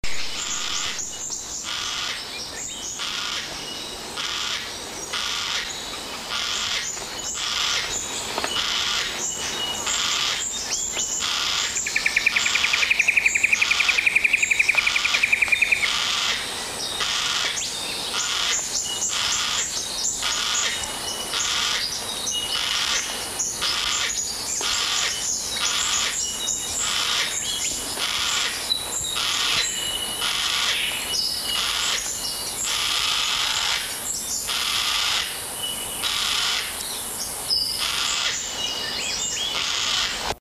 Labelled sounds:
Yellow-tailed Black Cockatoo (Zanda funerea)
- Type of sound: song
- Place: Barren Grounds, The Council of the Municipality of Kiama, New South Wales, Australia
- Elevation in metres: 650
- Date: 1988-09-07 10:30